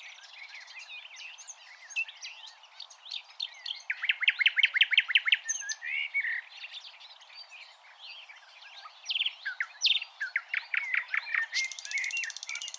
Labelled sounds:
Thrush Nightingale (Luscinia luscinia)
- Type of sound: song